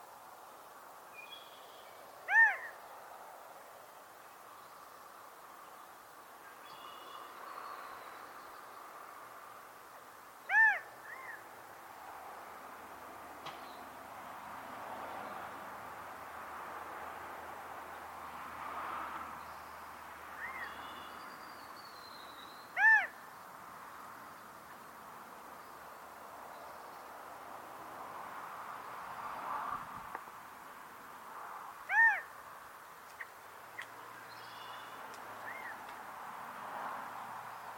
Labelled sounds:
California Quail (Callipepla californica)
- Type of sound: call, song
- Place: Port Townsend, Jefferson County, Washington, United States
- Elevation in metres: 20
- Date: 2021-04-21 13:30